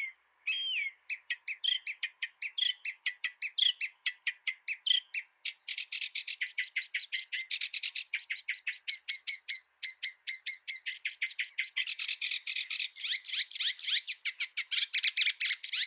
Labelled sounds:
Eurasian Reed Warbler (Acrocephalus scirpaceus)
- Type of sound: song